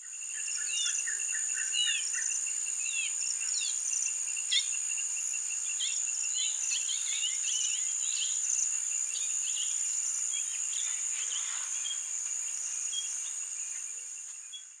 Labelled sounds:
Lesser Striped Swallow (Cecropis abyssinica)
- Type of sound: call
- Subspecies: puella
- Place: Parc National de la Forêt du Banco, Abidjan, Ivory Coast
- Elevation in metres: 30
- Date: 2019-11-24 08:00
- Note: 2-3 birds calling from perch on wire and in flight